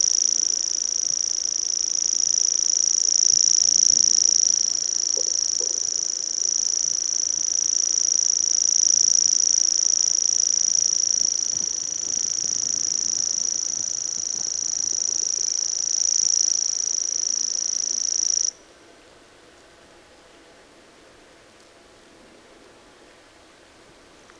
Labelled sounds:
Common Grasshopper Warbler (Locustella naevia)
- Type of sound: song